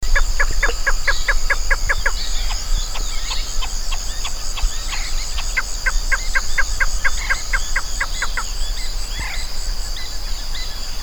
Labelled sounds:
Slender-billed Flufftail (Sarothrura watersi)
- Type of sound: song
- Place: Bemanevika, Bealanana District, Mahajanga Province, Madagascar
- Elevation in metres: 1600
- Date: 2020-12-01 09:10